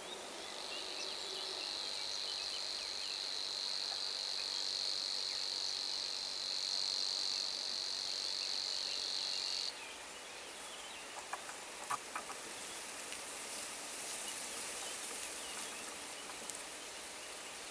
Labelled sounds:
Savi's Warbler (Locustella luscinioides)